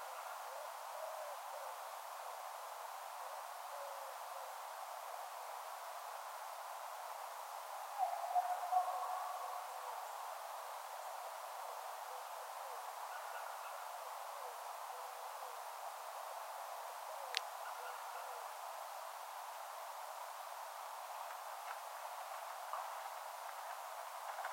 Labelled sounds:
European Green Woodpecker (Picus viridis)